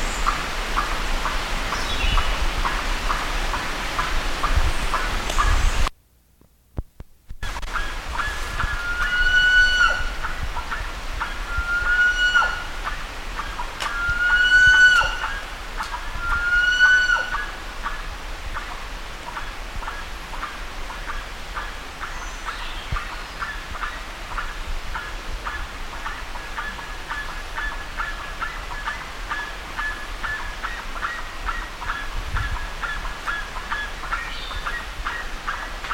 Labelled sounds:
Cauca Guan (Penelope perspicax)